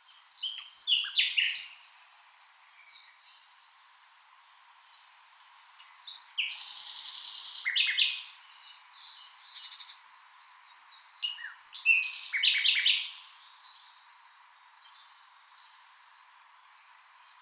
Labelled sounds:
Common Nightingale (Luscinia megarhynchos)
- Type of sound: song